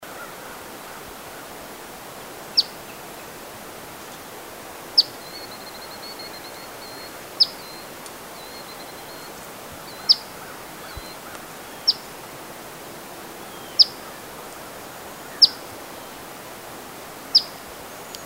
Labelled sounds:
Eastern Phoebe (Sayornis phoebe)
- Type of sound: call
- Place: United States Ninemile Cross Rd, Roane co, Tennessee, United States
- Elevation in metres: 200